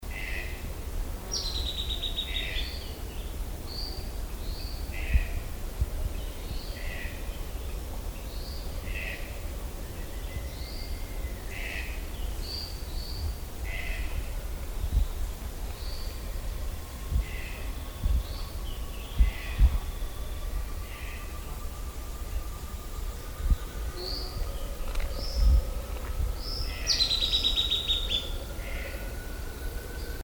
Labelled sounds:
Lesser Woodcreeper (Xiphorhynchus fuscus)
- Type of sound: song
- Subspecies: fuscus
- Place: Parque Nacional Itatiaia (Hotel Simon), Rio de Janeiro, Brazil
- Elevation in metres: 1080
- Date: 2004-02-19